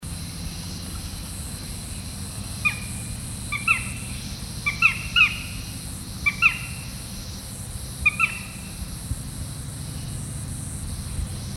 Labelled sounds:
Pied Goshawk (Accipiter albogularis)
- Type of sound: call, pb
- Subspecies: woodfordi
- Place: Solomon Islands Mt Austen, Guadalcanal, Solomon Islands
- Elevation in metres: 360
- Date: 2006-11-19 09:25